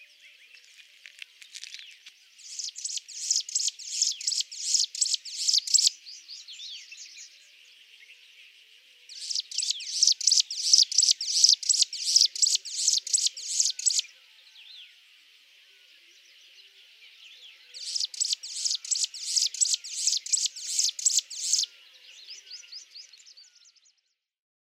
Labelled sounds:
Himalayan Prinia (Prinia crinigera)
- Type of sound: song